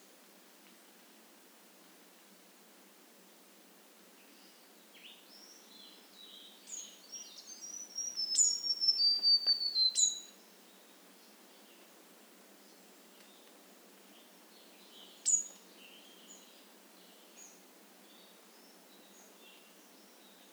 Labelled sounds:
White-rimmed Warbler (Myiothlypis leucoblephara)